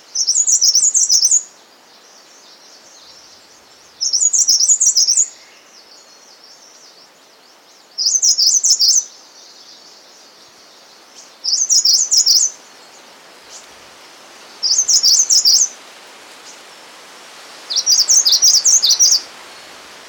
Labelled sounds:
Blyth's Leaf Warbler (Phylloscopus reguloides)
- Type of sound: song